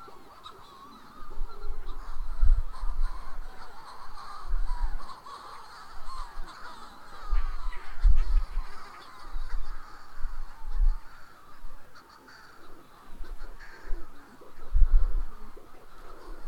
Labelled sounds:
Manx Shearwater (Puffinus puffinus)